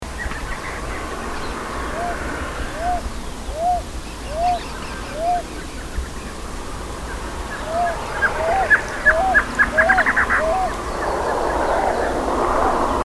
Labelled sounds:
Picui Ground Dove (Columbina picui)
- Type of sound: song
- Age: adult
- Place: Boa Nova, State of Bahia, Brazil
- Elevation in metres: 750
- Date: 2022-09-19 06:00